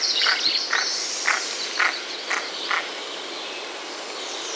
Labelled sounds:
Common Merganser (Mergus merganser)
- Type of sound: flight call
- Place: Road to Teplie Ozera, Irkutsk Oblast, Russian Federation
- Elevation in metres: 480
- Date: 2019-06-21 05:00